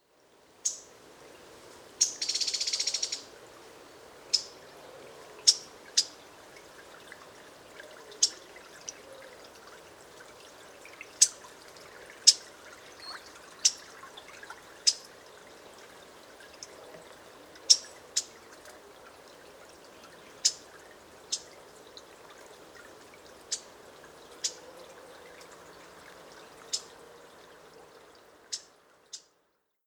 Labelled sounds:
Cetti's Warbler (Cettia cetti)
- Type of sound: alarm call
- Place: Treviso, Veneto, Italy
- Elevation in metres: 10
- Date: 2013-01-22 09:30